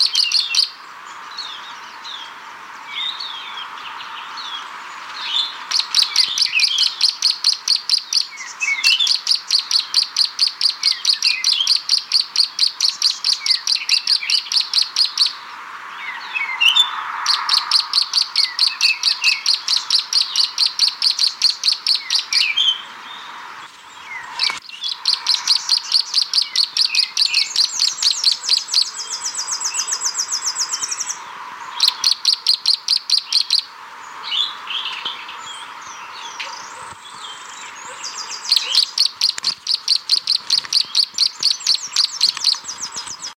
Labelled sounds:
Karoo Prinia (Prinia maculosa)
- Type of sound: song